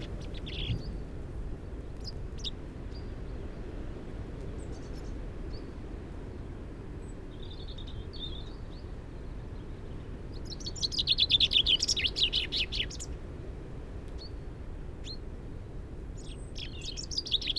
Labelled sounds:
Common Chaffinch (Fringilla coelebs)